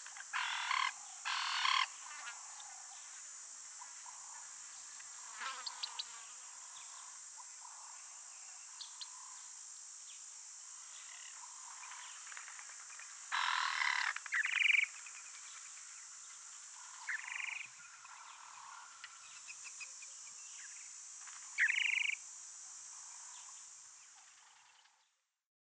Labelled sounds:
Groundscraper Thrush (Turdus litsitsirupa)